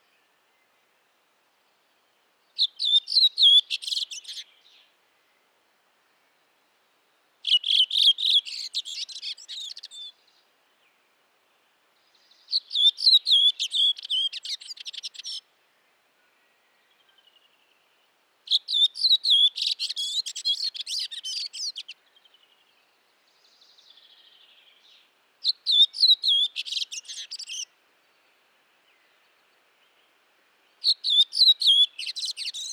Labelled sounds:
Redwing (Turdus iliacus)
- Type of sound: song